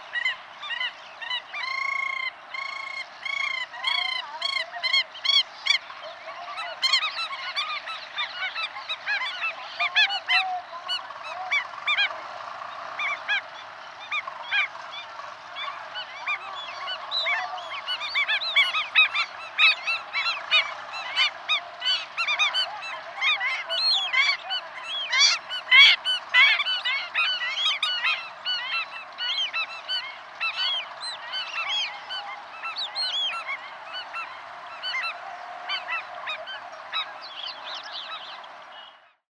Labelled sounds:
Indian Skimmer (Rynchops albicollis)
- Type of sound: call